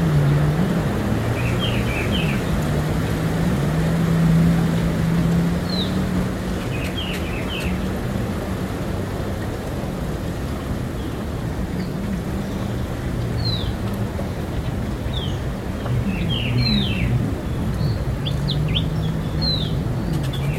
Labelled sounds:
Rufous-browed Peppershrike (Cyclarhis gujanensis)
- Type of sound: song